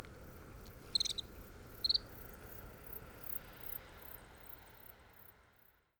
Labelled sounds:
Temminck's Stint (Calidris temminckii)
- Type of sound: flight call
- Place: Hyères, Var, Provence-Alpes-Côte d'Azur, France
- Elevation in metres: 0
- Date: 2018-08-17 08:00